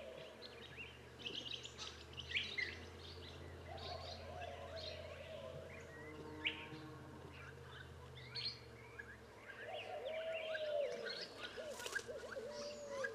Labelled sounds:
Red-billed Pigeon (Patagioenas flavirostris)
- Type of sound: song